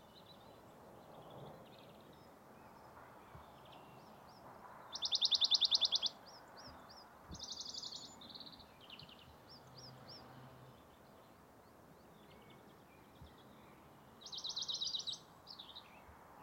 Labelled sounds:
Western Bonelli's Warbler (Phylloscopus bonelli)
- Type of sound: song